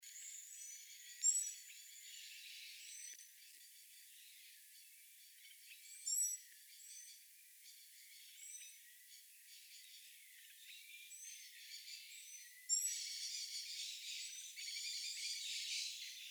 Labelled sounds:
Chestnut-backed Tanager (Stilpnia preciosa)
- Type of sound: call
- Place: Sao Francisco de Paula, Rio Grande do Sul, Brazil
- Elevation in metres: 925
- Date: 2006-11-07 19:00
- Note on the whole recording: Natural calls from one of two (appeared to be male) about 20m up in tree amid broken forest in gated community